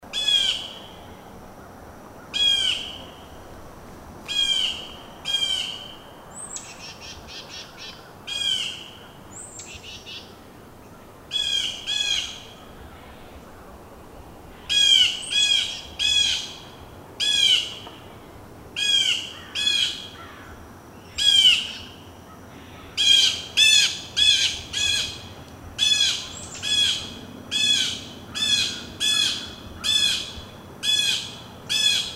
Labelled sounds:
Blue Jay (Cyanocitta cristata)
- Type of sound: call
- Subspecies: cristata
- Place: Foothills Parkway, Walland, Tennessee, United States
- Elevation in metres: 1200
- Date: 2011-09-28